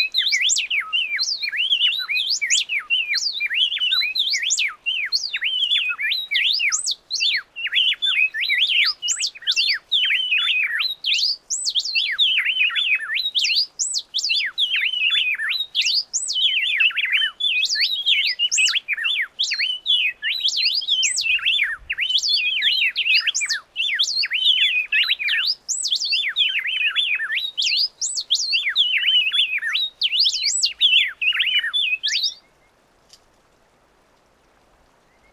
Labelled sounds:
Plain-tailed Wren (Pheugopedius euophrys)
- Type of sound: song